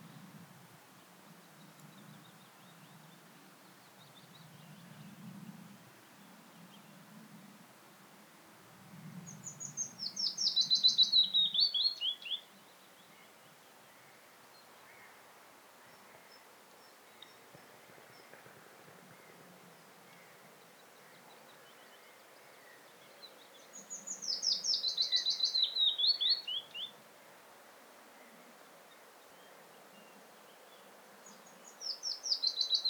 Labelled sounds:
Willow Warbler (Phylloscopus trochilus)
- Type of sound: song